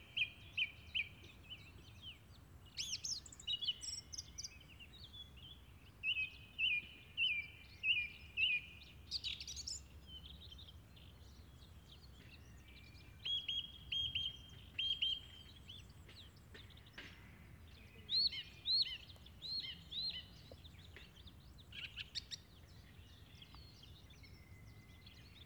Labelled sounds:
Song Thrush (Turdus philomelos)
- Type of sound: song